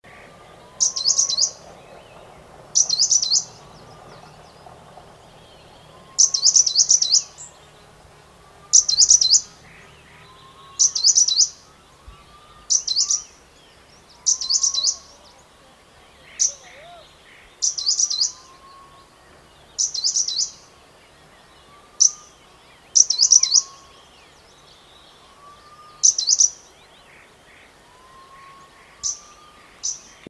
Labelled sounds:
Grey-sided Bush Warbler (Cettia brunnifrons)
- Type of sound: song
- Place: Singhalila NP, Darjeeling, India
- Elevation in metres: 3000
- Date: 2009-05-03